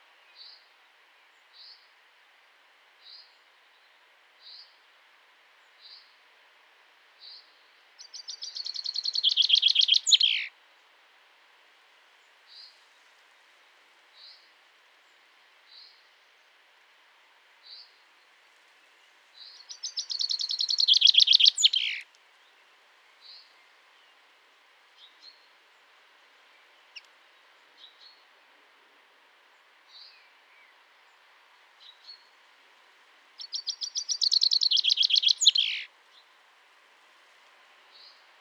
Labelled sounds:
Common Chaffinch (Fringilla coelebs)
- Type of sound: song